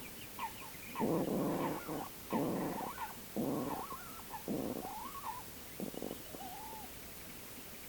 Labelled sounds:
Water Rail (Rallus aquaticus)
- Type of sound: call
- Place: Pierrefitte (Talizat), Cantal, Auvergne-Rhône-Alpes, France
- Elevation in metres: 950
- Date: 2021-05-26 03:30
- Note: very low and dull calls